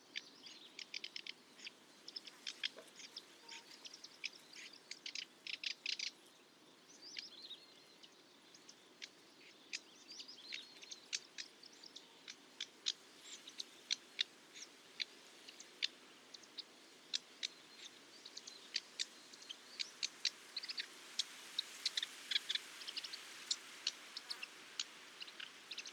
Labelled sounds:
Black-browed Reed Warbler (Acrocephalus bistrigiceps)
- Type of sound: subsong